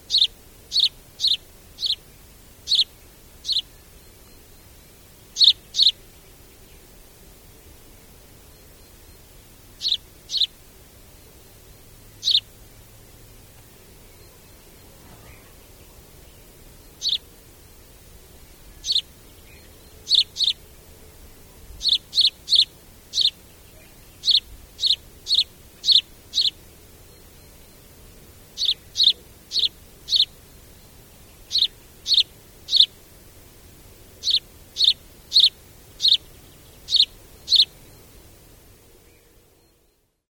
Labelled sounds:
House Sparrow (Passer domesticus)